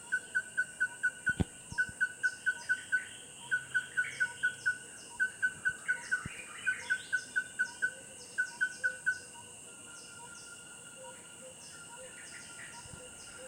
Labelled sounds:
Yellow-throated Tinkerbird (Pogoniulus subsulphureus)
- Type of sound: song
- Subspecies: chrysopygus
- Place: Atewa Forest, Ghana
- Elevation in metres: 550
- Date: 2021-10-29 08:00